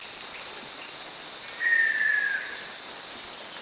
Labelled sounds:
Golden-green Woodpecker (Piculus chrysochloros)
- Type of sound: song
- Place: Roura, sentier du Molokoï, French Guiana
- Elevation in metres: 110
- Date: 2017-07-27 14:30